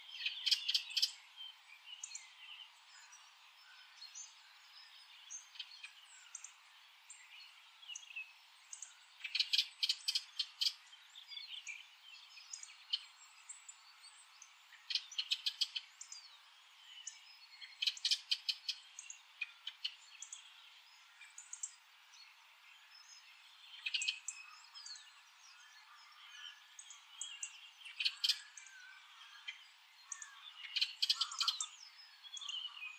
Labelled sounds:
Redwing (Turdus iliacus)
- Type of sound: call
- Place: Landkreis Dahme-Spreewald (near Königs Wusterhausen), Brandenburg, Germany
- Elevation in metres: 40
- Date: 2024-03-24 06:21